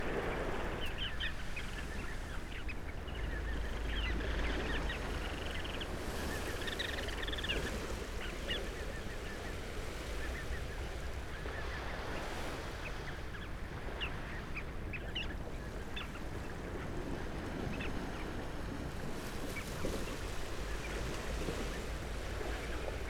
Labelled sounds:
Ruddy Turnstone (Arenaria interpres)
- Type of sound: call
- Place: Amble, Northumberland, England, United Kingdom
- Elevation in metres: 0
- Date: 2016-11-15 08:09
- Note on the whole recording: Turnstone calls ... not filtered ... parabolic ... background noise